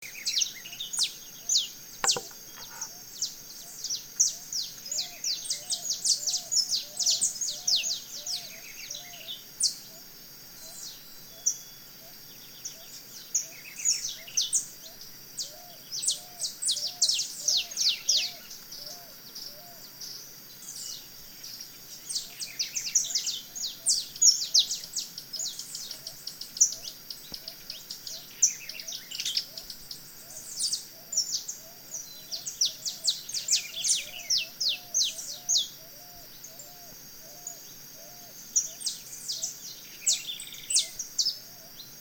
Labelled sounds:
Saffron Finch (Sicalis flaveola)
- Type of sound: song
- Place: Montanha, Espírito Santo, Brazil
- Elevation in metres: 190
- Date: 2018-03-01 06:30
- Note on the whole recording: FCF2419 - Fonoteca Casa da Floresta